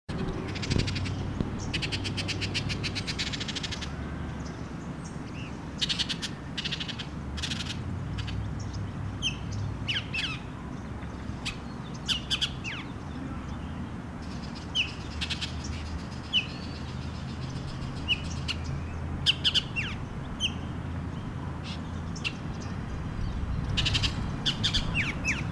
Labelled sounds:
Bullock's Oriole (Icterus bullockii)
- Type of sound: call
- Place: Zapopan, Zapopan, Jalisco, Mexico
- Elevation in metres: 1700
- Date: 2015-10-24 12:30